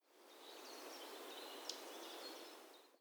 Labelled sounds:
Collared Flycatcher (Ficedula albicollis)
- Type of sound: flight call
- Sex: male
- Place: ROD Browarnik (near Tychy), Tychy, śląskie, Poland
- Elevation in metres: 260
- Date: 2020-04-30 16:30